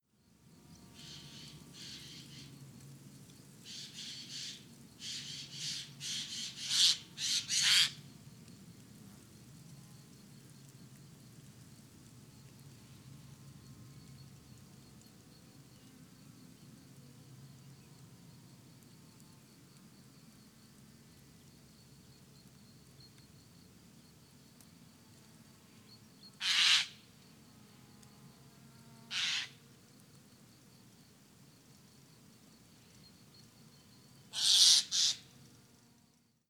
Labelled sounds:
Eurasian Jay (Garrulus glandarius)
- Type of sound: call
- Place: Cordes-sur-Ciel, Tarn, Occitanie, France
- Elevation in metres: 280
- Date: 2020-04-04 13:30